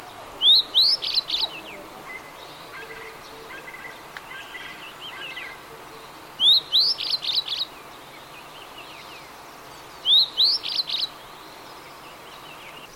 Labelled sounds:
Streaked Rosefinch (Carpodacus rubicilloides)
- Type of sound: song
- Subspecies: lucifer
- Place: Lhasa, Xizang (Tibet), China
- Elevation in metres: 4600
- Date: 2014-07-14 09:30